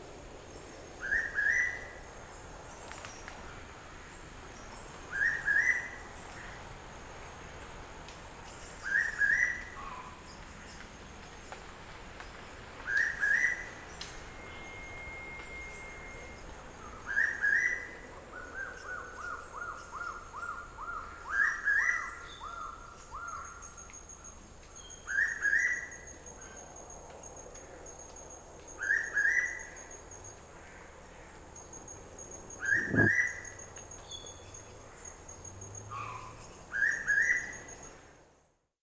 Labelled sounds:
Hooded Pitta (Pitta sordida)
- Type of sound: call